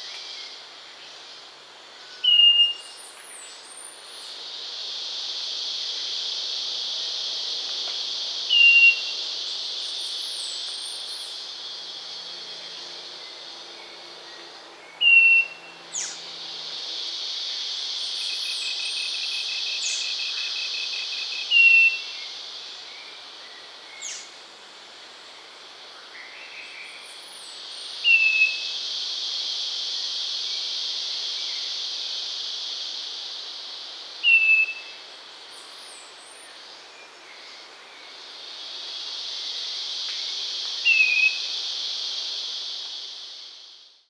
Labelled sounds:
Southern Nightingale-Wren (Microcerculus marginatus)
- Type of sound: song